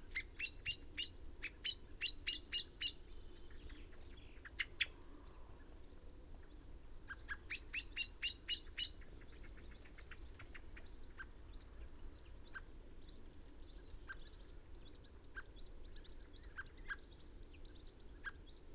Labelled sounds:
Common Blackbird (Turdus merula)